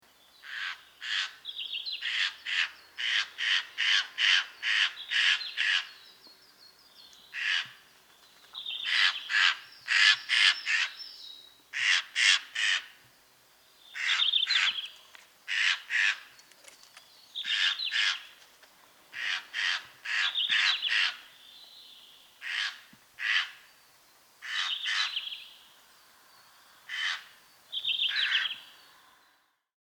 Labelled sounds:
Eurasian Jay (Garrulus glandarius)